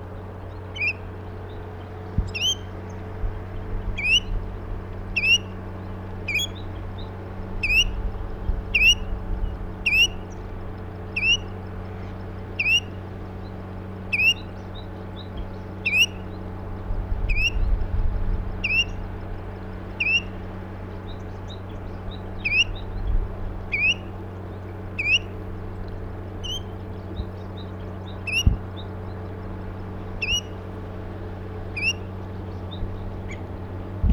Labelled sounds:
Spotted Redshank (Tringa erythropus)